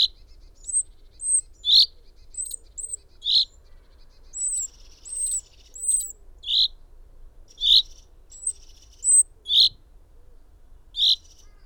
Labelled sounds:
Common Chaffinch (Fringilla coelebs)
- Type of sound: call